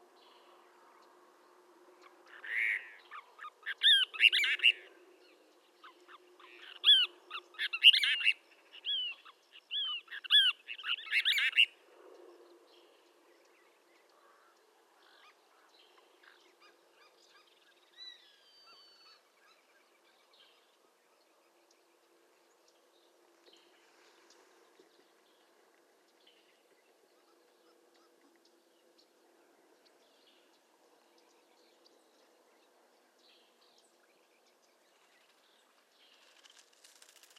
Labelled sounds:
Cassin's Kingbird (Tyrannus vociferans)